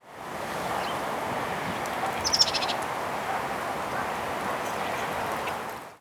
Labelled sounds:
Juniper Titmouse (Baeolophus ridgwayi)
- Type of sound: call
- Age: adult
- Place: Parque Público Federal El Chamizal, Ciudad Juárez, Juárez Municipality, Chihuahua, Mexico
- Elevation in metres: 1100
- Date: 2023-01-21 08:45